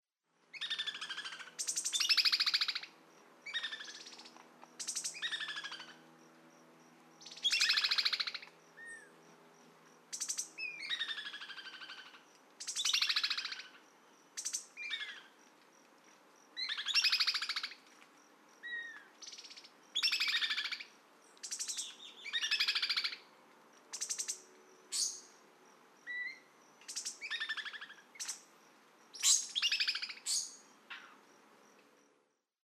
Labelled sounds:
White-shouldered Fire-eye (Pyriglena leucoptera)
- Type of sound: call
- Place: Bertioga, Bertioga, São Paulo, Brazil
- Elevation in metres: 10
- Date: 2015-02-07 13:25